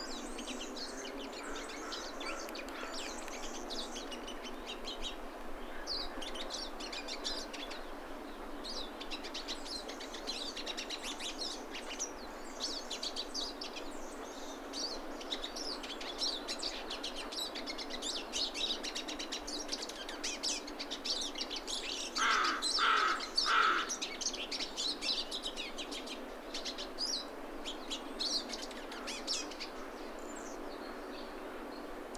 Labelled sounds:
Pine Siskin (Spinus pinus)